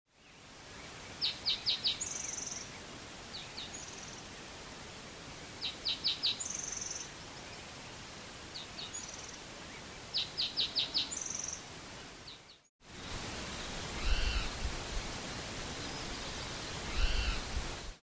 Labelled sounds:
Spotted Towhee (Pipilo maculatus)
- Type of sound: call, song
- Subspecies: gaigei
- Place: Laguna Meadows trail, Chisos Mts, Brewster Co., TX, United States
- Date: 2010-07-14